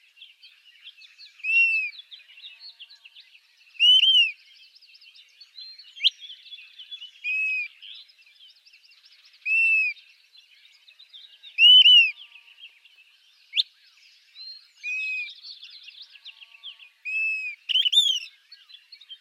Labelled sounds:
Dusky-capped Flycatcher (Myiarchus tuberculifer)
- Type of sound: dawn song